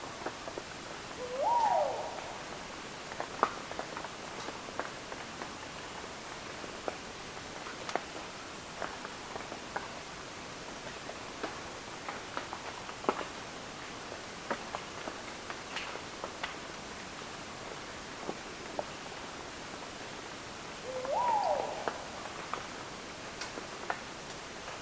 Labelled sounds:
African Wood Owl (Strix woodfordii)
- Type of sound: call